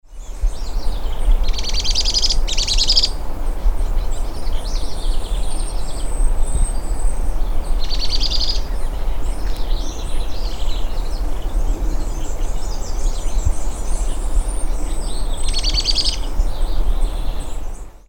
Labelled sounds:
Puna Thistletail (Asthenes helleri)
- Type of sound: dawn song?
- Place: Wayqechas, Manu Road, Cusco, Peru
- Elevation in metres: 2950
- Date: 2008-04-18 6:00